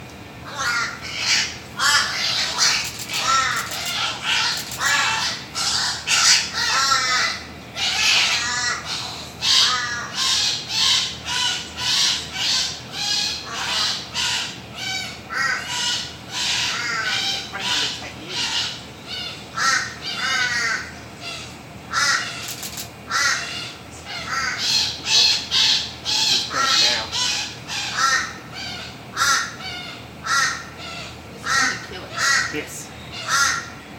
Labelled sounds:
Channel-billed Cuckoo (Scythrops novaehollandiae)
- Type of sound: call
- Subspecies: novaehollandiae
- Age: adult
- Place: Charles Darwin University, Darwin Municipality, Northern Territory, Australia
- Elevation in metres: 10
- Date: 2021-05-18 18:06
- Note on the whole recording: distress calls of immature Channel-billed Cuckoo as it suffered from an attack of a Torresian Crow (see also XC658920 and XC658921, the latter overlapping with this recording)